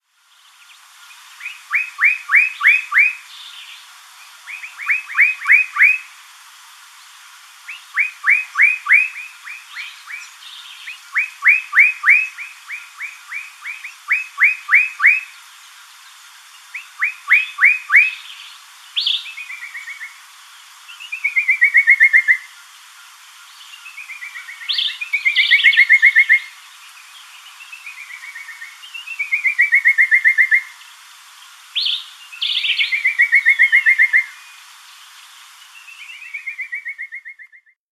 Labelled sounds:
Olive Bushshrike (Chlorophoneus olivaceus)
- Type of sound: song
- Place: Bathurst, Eastern Cape, South Africa
- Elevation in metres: 240
- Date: 2015-05-16 09:27
- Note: Two birds calling, changing the call during the recording